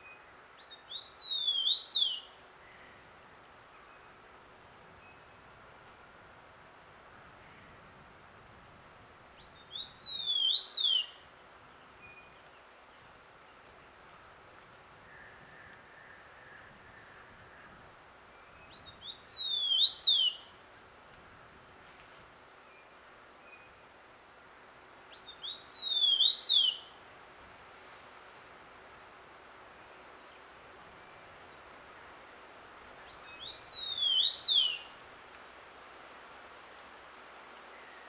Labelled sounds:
Sunda Bush Warbler (Horornis vulcanius)
- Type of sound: song